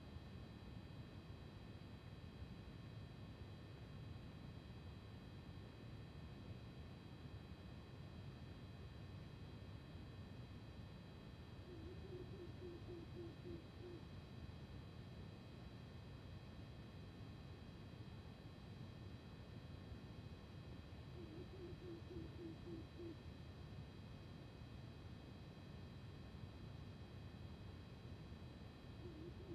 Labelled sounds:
Spectacled Imperial Pigeon (Ducula perspicillata)
- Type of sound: song